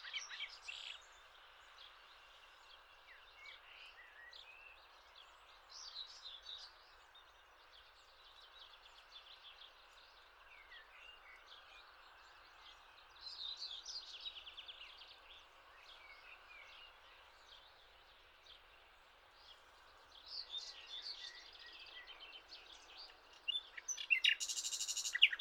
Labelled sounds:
Common Nightingale (Luscinia megarhynchos)